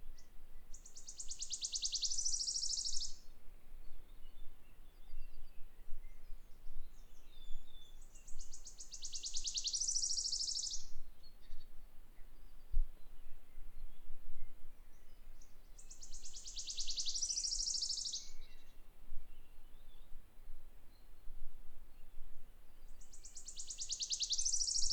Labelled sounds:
Wood Warbler (Phylloscopus sibilatrix)
- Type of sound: song